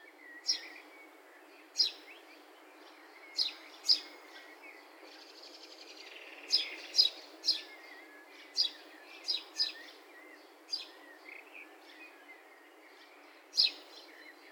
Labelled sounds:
House Sparrow (Passer domesticus)